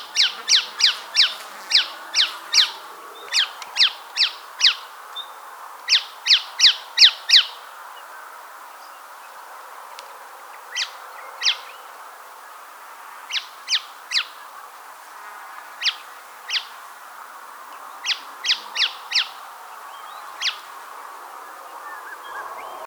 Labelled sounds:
Yellow-tufted Honeyeater (Lichenostomus melanops)
- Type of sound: call